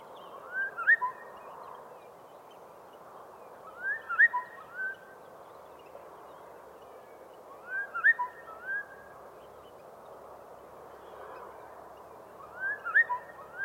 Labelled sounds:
Southern Boubou (Laniarius ferrugineus)
- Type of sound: call
- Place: Greater Plettenberg Bay, South Cape DC, Western Cape, South Africa
- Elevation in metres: 10
- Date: 2016-08-10 15:00
- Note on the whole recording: Two birds calling together in riverine bush from different locations